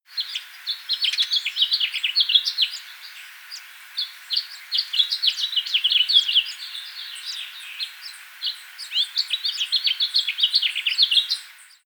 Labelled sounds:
House Finch (Haemorhous mexicanus)
- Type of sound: song
- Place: Texas: Kinney County; 26.1 km NE Brackettville, Miguel Canyon, United States
- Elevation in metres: 415
- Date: 2015-05-06 09:00